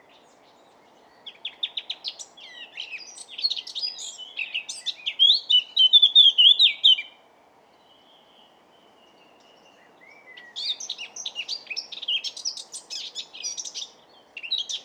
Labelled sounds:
Eurasian Blackcap (Sylvia atricapilla)
- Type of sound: song